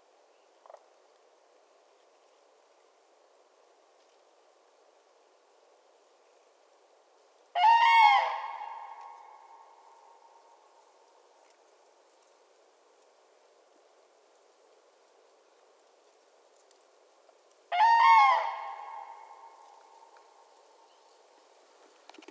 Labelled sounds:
Common Crane (Grus grus)
- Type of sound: song